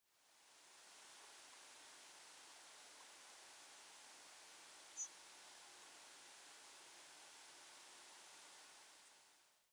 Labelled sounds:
Spotted Flycatcher (Muscicapa striata)
- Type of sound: nocturnal flight call
- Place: Hällögern; Västerbotten, Sweden
- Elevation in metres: 10
- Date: 2022-08-12 00:30